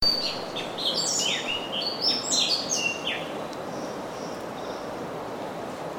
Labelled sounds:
Giant Sunbird (Dreptes thomensis)
- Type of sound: song
- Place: Monte Carmo, Sao Tome
- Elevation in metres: 130
- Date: 2016-08-08 18:00